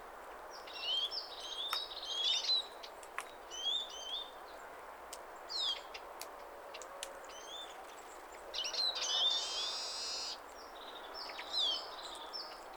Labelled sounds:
Eurasian Siskin (Spinus spinus)